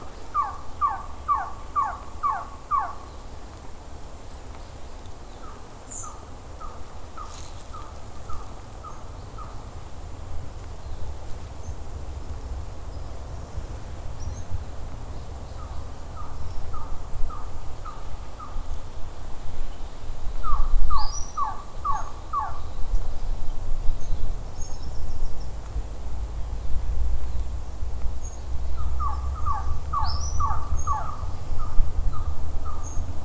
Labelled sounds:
Mountain Trogon (Trogon mexicanus)
- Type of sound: song
- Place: Santa Catarina Ixtepeji, Oaxaca, Mexico
- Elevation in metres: 3000
- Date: 2019-03-26 07:30